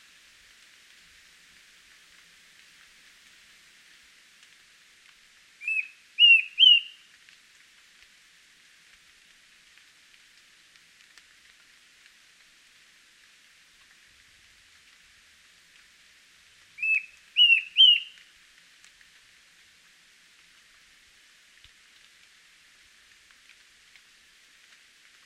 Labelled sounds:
Cundinamarca Antpitta (Grallaria kaestneri)
- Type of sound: song